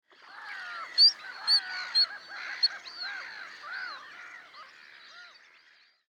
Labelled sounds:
Black-necked Grebe (Podiceps nigricollis)
- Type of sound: begging call
- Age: nestling
- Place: Naturum at Lake Hornborga, Sweden
- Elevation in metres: 130
- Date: 2020-07-13 07:23